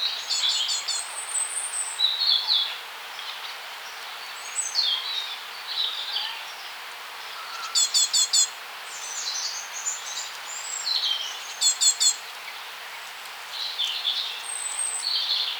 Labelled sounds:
Great Tit (Parus major)